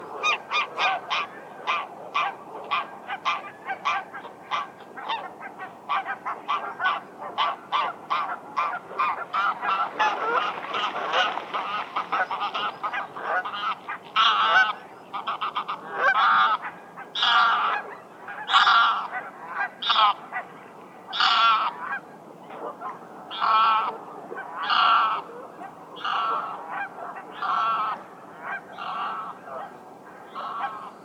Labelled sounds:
Greylag Goose (Anser anser)
- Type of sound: call, flight call
- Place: Umeå stad, Västerbottens län, Sweden
- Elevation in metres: 10
- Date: 2017-08-13 22:00